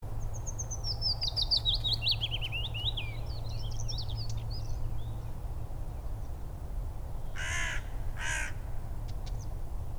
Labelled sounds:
Siberian Stonechat (Saxicola maurus)
- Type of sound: song
- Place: Noyabrsk, Gorod Noyabr'sk, Yamalo-Nenetskiy, Russian Federation
- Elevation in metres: 90
- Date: 2018-06-04 08:00